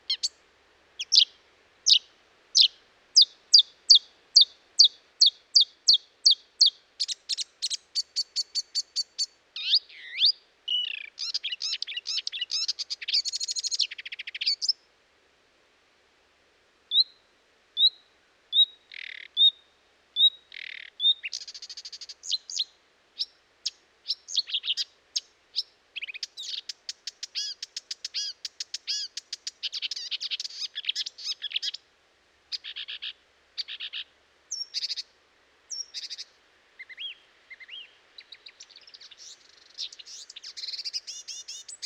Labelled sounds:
Marsh Warbler (Acrocephalus palustris)
- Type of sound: song